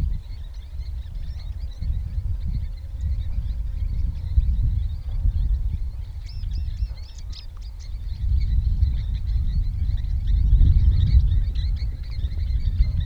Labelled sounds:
Quailfinch (Ortygospiza atricollis)